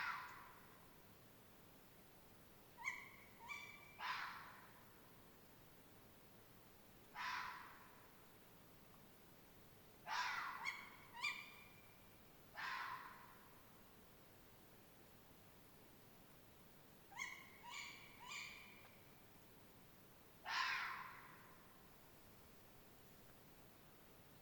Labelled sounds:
Tawny Owl (Strix aluco)
- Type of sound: alarm call